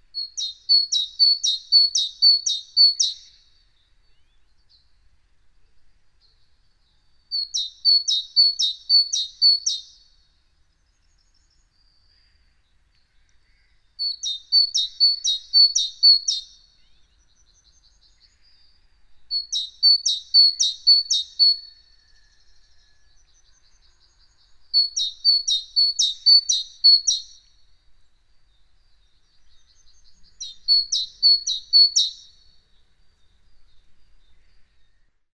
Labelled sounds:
Great Tit (Parus major)
- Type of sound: song